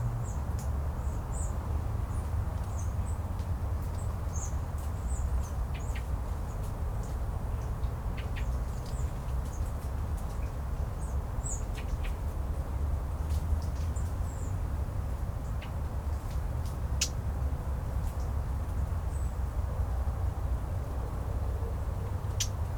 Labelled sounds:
Lesser Whitethroat (Curruca curruca)
- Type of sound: call